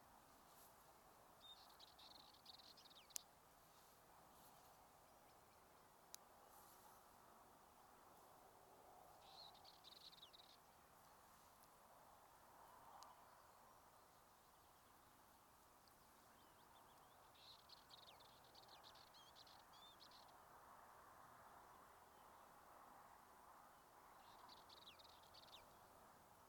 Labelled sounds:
Dartford Warbler (Curruca undata)
- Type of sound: song